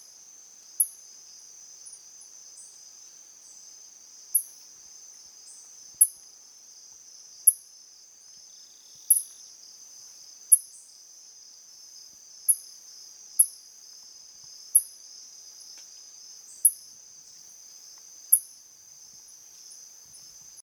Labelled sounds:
Chestnut-capped Brushfinch (Arremon brunneinucha)
- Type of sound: call